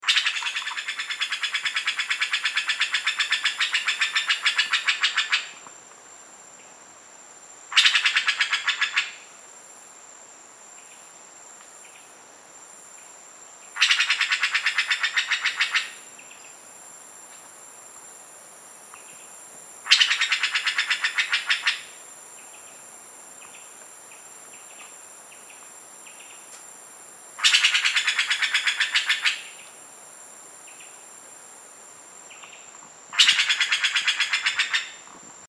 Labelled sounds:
Black-crowned Antpitta (Pittasoma michleri)
- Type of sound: call
- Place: Cerro Pirre (middle), Panama
- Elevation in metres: 600
- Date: 2016-12-12